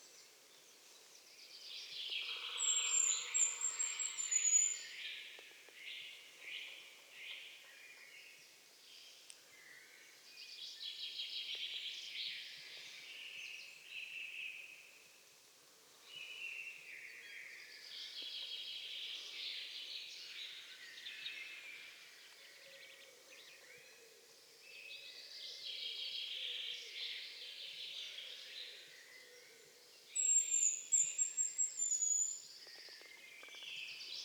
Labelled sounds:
Hazel Grouse (Tetrastes bonasia)
- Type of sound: song
- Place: Grande-Rivière Château, Jura, Bourgogne-Franche-Comté, France
- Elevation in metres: 1100
- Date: 2021-04-05 07:00